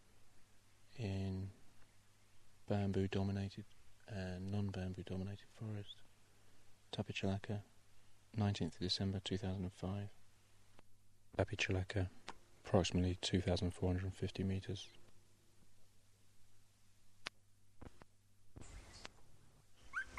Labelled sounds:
White-browed Hemispingus (Kleinothraupis auricularis)